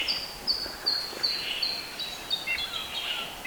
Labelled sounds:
Olive Sunbird (Cyanomitra olivacea)
- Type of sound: song
- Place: Suni camp, Chita Forest, southern Udzungwa Scarp, Tanzania
- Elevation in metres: 1502
- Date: 2019-07-08 17:51